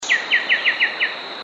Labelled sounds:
White-winged Becard (Pachyramphus polychopterus)
- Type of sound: call
- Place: Tariquia, Los Pinos, Tarija, Bolivia
- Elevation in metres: 1700
- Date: 2005-01-18 7:18